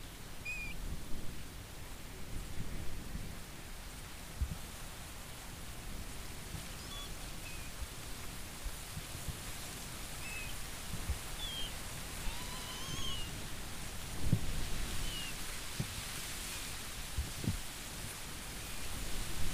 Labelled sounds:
European Golden Plover (Pluvialis apricaria)
- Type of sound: call, flight call
- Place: Gmina Koniecpol (near Okołowice), częstochowski, śląskie, Poland
- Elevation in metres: 220
- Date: 2019-11-24 11:30